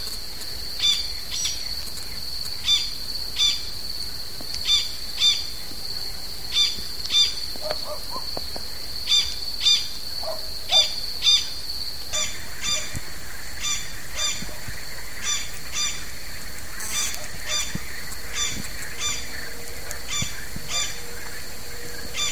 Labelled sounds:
Corn Crake (Crex crex)
- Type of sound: song
- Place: La Varenne, Maine-et-Loire, Pays de la Loire, France
- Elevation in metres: 0
- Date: 2015-05-28 00:30
- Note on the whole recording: Song of a female corncrake. At first identified as the atypical song of a male, but rectified thanks to Lars Adler Krogh